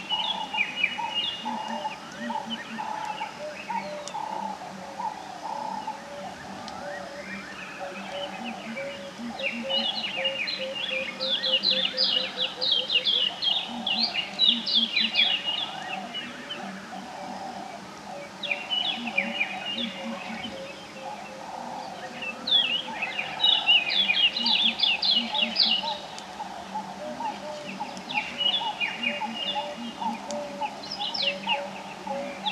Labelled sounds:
Southern Yellow White-eye (Zosterops anderssoni)
- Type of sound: song